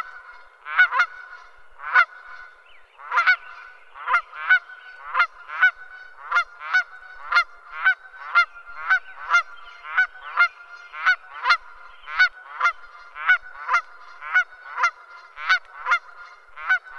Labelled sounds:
Canada Goose (Branta canadensis)
- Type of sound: honking